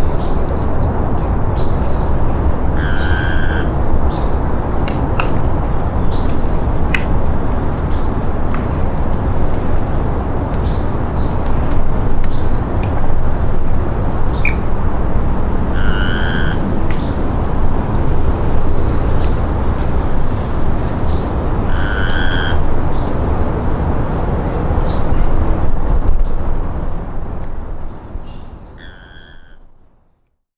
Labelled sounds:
Southern Bentbill (Oncostoma olivaceum)
- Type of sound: call